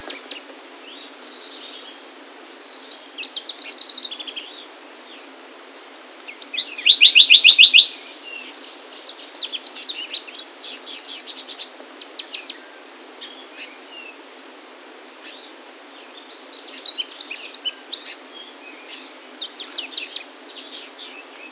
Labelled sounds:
Golden-winged Sunbird (Drepanorhynchus reichenowi)
- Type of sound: call, song
- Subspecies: reichenowi
- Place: Escarpment forest, near Mutubio Gate, Aberdare National Park, Nyeri County, Kenya
- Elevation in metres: 3100
- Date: 2023-02-19 07:58
- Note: Bird in montane forest near bamboo zone. Bird seen nearby on the return trip. Grey-capped Warbler at 0:06. Recording amplified, noise below 200 kHz removed using Audacity